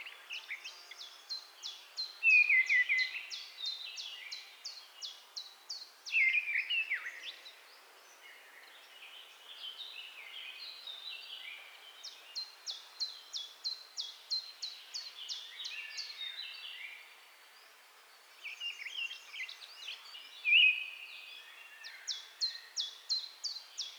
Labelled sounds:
Mistle Thrush (Turdus viscivorus)
- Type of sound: song